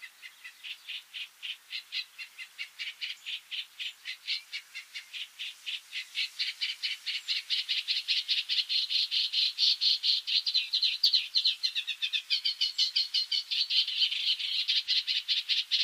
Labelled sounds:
Eurasian Reed Warbler (Acrocephalus scirpaceus)
- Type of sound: song